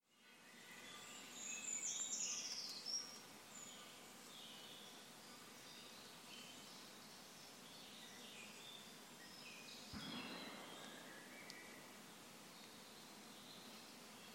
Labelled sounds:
Eurasian Treecreeper (Certhia familiaris)
- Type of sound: song
- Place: Parlan, Cantal, Auvergne-Rhône-Alpes, France
- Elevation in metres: 750
- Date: 2019-06-09 14:10
- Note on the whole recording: Same bird as XC544695. High-pass filtered